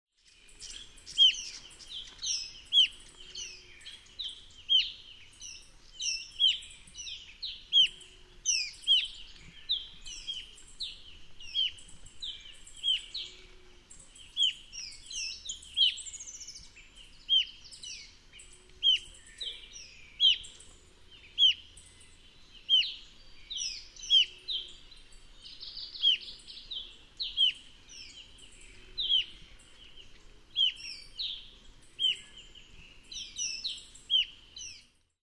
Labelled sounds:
Guatemalan Tyrannulet (Zimmerius vilissimus)
- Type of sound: call
- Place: Rey Tepepul, Sololá, Guatemala
- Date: 2024-02-12 07:00